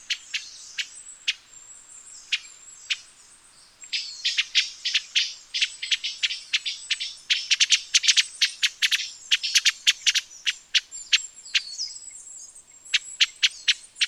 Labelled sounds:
Eyebrowed Thrush (Turdus obscurus)
- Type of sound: call
- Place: Road to Teplie Ozera, Irkutsk Oblast, Russian Federation
- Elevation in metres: 480
- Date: 2017-06-21 10:00
- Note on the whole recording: Calls from a bird alarmed by our presence, and with food in its mouth (so presumably near young or a nest